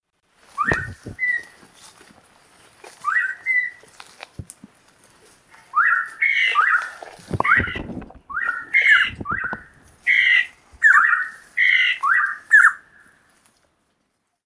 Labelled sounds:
Grey-sided Scimitar Babbler (Erythrogenys swinhoei)
- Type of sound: call
- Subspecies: swinhoei
- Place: Sanming Shi, Fujian Sheng, China
- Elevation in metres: 600
- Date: 2017-02-19 09:00
- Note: Volume slightly increased and noise reduced